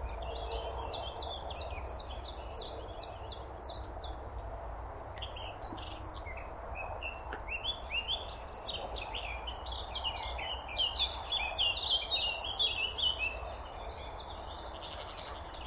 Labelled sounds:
Eurasian Blackcap (Sylvia atricapilla)
- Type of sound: song